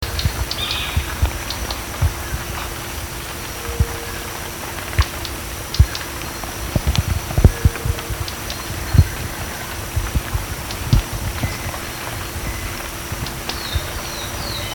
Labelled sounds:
Green Kingfisher (Chloroceryle americana)
- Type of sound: call
- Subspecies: cabanisii
- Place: La Perla, 2km S La Concordia, Pichincha, Ecuador
- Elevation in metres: 400
- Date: 2000-09-16 10:45
- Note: click call